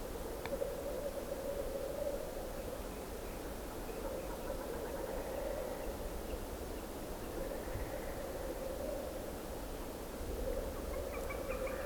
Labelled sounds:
Willow Ptarmigan (Lagopus lagopus)
- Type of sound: song